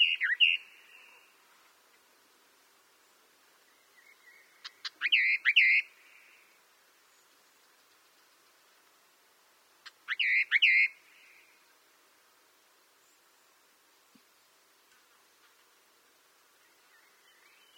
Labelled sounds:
Western Orphean Warbler (Curruca hortensis)
- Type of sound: song